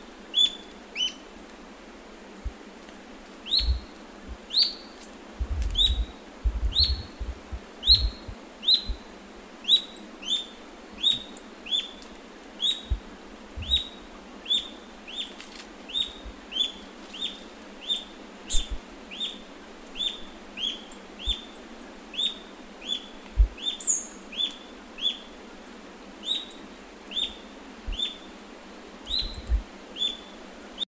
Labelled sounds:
Olivaceous Woodcreeper (Sittasomus griseicapillus)
- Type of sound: song